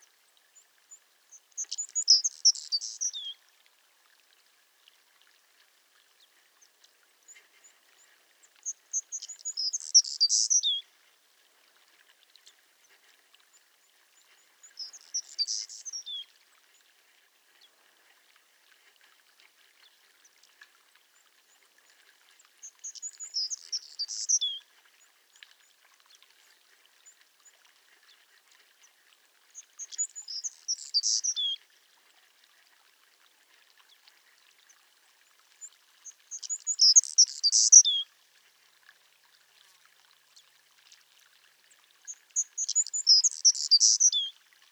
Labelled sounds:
Savannah Sparrow (Passerculus sandwichensis)
- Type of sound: song